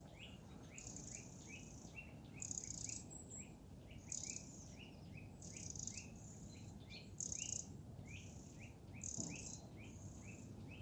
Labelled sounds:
Eurasian Wren (Troglodytes troglodytes)
- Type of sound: alarm call
- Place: Stockholm, Stockholm Municipality, Stockholm County, Sweden
- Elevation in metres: 0
- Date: 2023-03-02 08:45